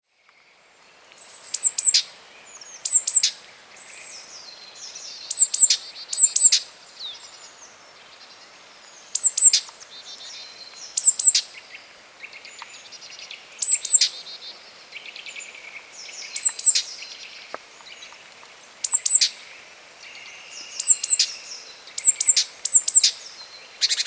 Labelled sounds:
Great Tit (Parus major)
- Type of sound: call
- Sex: male
- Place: Naturpark Stromberg-Heuchelberg, Baden-Württemberg, Germany
- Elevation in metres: 320
- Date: 2015-02-14
- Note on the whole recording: Perched on young tree in about 1,20 metres height, probably excited about my presence. Deciduous forest, late morning